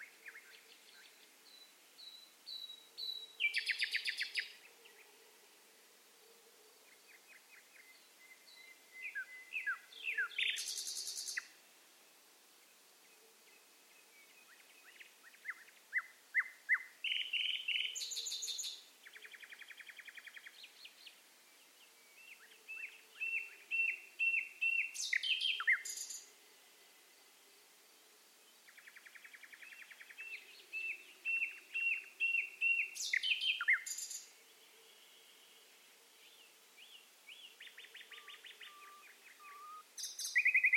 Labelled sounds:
Common Nightingale (Luscinia megarhynchos)
- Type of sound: song